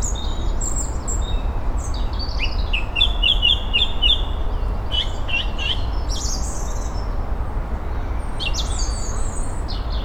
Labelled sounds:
Song Thrush (Turdus philomelos)
- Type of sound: song